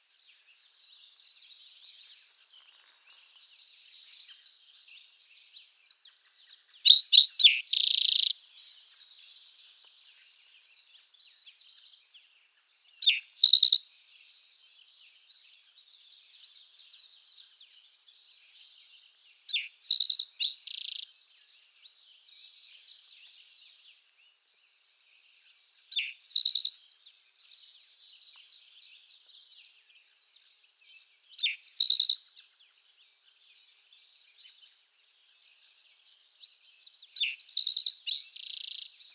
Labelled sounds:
Spotted Towhee (Pipilo maculatus)
- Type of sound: dawn song